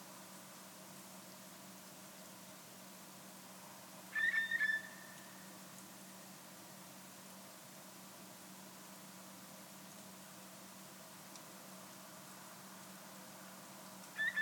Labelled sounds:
Eurasian Curlew (Numenius arquata)
- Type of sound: nocturnal flight call